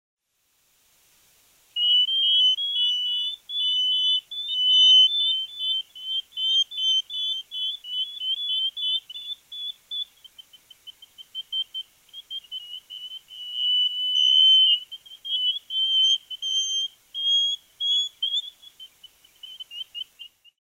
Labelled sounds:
Magellanic Oystercatcher (Haematopus leucopodus)
- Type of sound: song
- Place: El Rodeo-Estancia 25 de Mayo, El Calafate, Santa Cruz, Argentina
- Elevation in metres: 25
- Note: 2+ birds